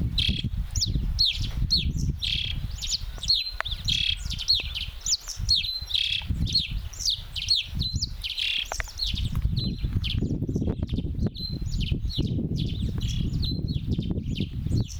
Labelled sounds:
Cape Sparrow (Passer melanurus)
- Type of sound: call